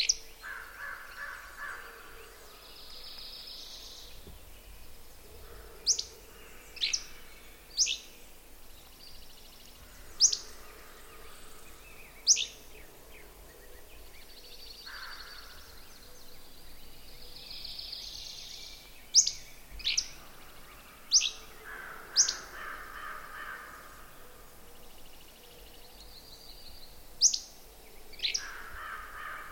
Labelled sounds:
Hammond's Flycatcher (Empidonax hammondii)
- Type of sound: song